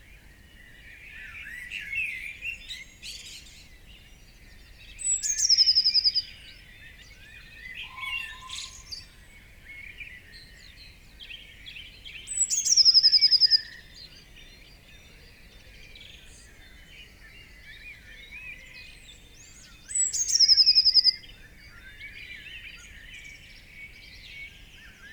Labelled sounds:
Eurasian Blue Tit (Cyanistes caeruleus)
- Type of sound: call